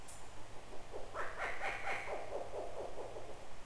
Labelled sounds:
Rufous-legged Owl (Strix rufipes)
- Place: Parque Oncol, Los Ríos, Chile
- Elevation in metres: 130
- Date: 2017-01-16 12:00